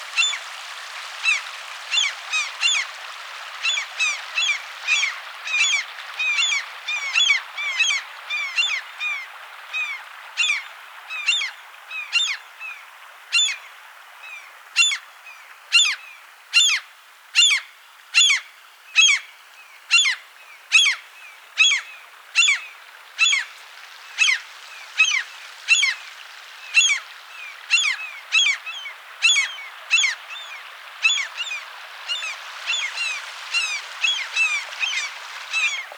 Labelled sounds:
Common Gull (Larus canus)
- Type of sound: flight call
- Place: Skagafjörður, Northwestern Region, Iceland
- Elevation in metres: 10
- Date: 2018-07-26 10:00